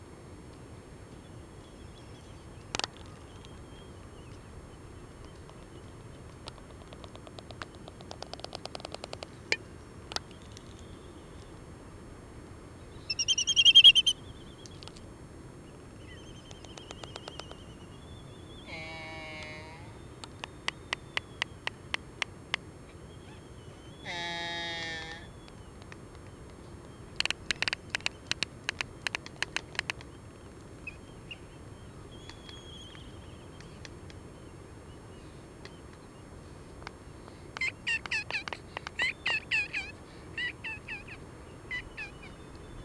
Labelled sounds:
Laysan Albatross (Phoebastria immutabilis)
- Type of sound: call
- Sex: female, male
- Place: Sand Island, Midway Atoll, United States
- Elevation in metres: 0
- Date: 1997-12-25 16:45
- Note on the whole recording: Laysan albatross soundscape ... unfiltered ... parabolic ... pair making dancing joined by a third ... recorder noise